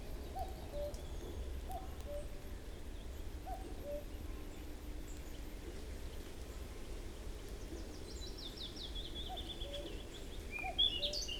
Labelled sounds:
Common Cuckoo (Cuculus canorus)
- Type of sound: song